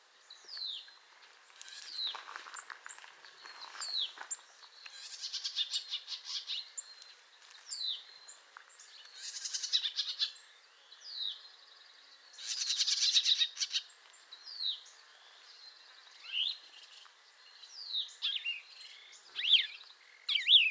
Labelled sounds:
Plumbeous Vireo (Vireo plumbeus)
- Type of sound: song